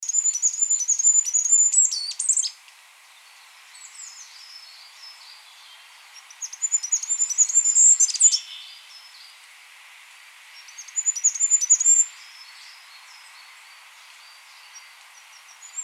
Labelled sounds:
Goldcrest (Regulus regulus)
- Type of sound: song
- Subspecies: regulus
- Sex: male
- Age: adult
- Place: Thursley Common NNR, United Kingdom
- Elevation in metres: 60
- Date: 2021-03-29 11:12